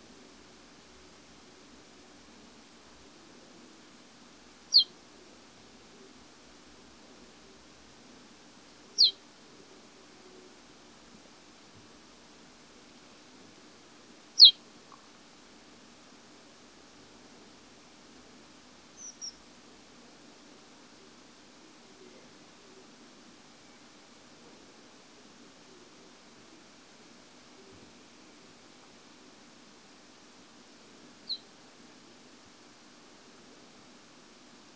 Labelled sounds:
Ortolan Bunting (Emberiza hortulana)